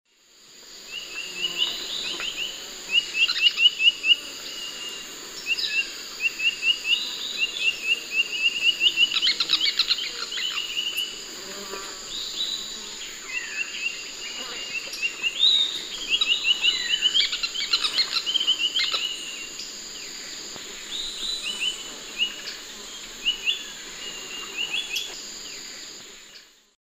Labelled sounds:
Piratic Flycatcher (Legatus leucophaius)
- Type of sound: call, song
- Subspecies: leucophaius
- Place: Napo: Río Hollín 17 road km NE Archidona, Ecuador
- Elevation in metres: 750